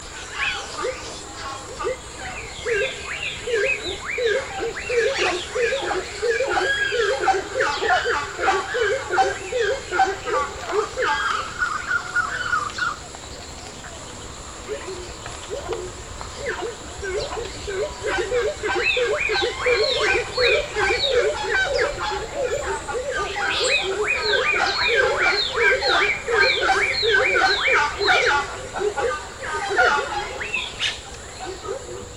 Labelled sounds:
Horned Screamer (Anhima cornuta)
- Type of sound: call
- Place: San Pablo marsh, Carabobo 0 -, Venezuela
- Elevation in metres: 40
- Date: 1996-11-10 07:00